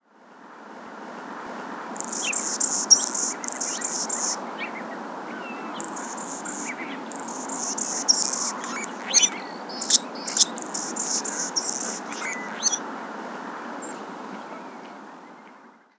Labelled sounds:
Anna's Hummingbird (Calypte anna)
- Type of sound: song
- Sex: male
- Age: adult
- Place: Morro Bay, San Luis Obispo County, California, United States
- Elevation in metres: 0
- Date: 2021-12-26 9:17